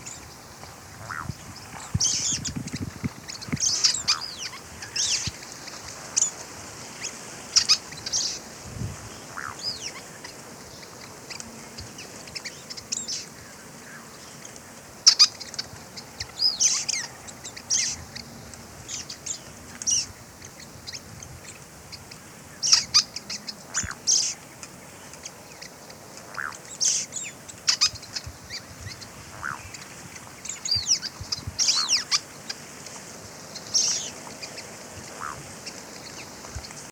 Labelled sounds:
Grey-and-white Tyrannulet (Pseudelaenia leucospodia)
- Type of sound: call